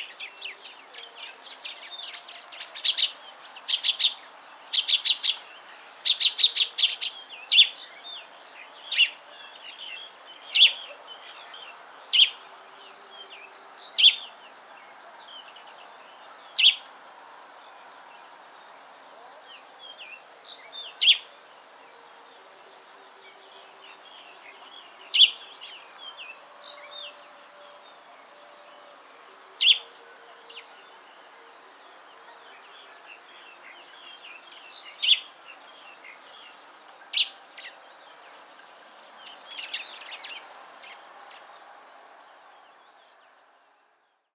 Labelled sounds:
Plain-backed Sparrow (Passer flaveolus)
- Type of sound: song